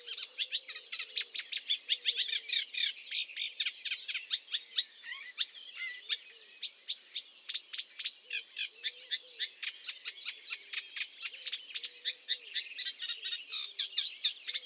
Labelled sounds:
Eurasian Reed Warbler (Acrocephalus scirpaceus)
- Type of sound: song
- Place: Gif-sur-Yvette, Essonne, Île-de-France, France
- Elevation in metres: 70
- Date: 2020-06-20 05:00